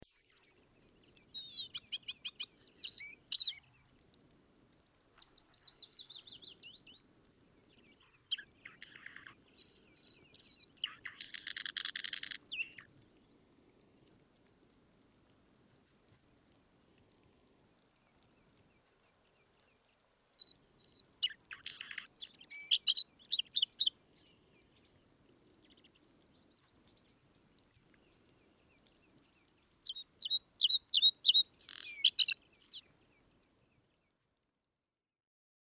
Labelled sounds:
Bluethroat (Luscinia svecica)
- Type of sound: song
- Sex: male
- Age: adult
- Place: Folldal kommune, Innlandet, Norway
- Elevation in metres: 1000
- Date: 2021-06-01 12:30